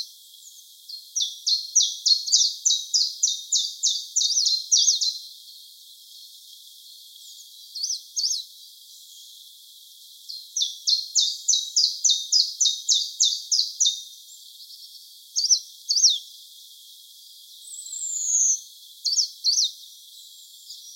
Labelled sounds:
Hume's Leaf Warbler (Phylloscopus humei)